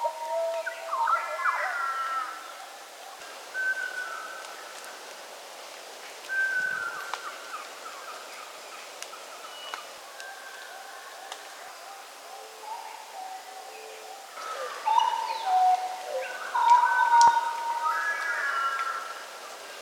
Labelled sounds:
Hooded Butcherbird (Cracticus cassicus)
- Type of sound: call